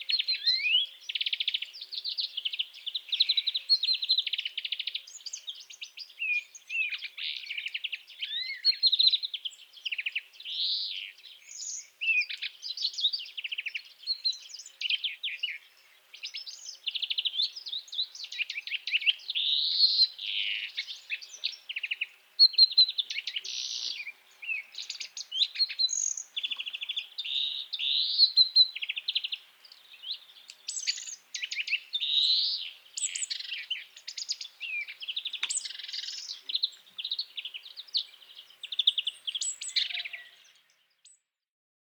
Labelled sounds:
European Greenfinch (Chloris chloris)
- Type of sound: song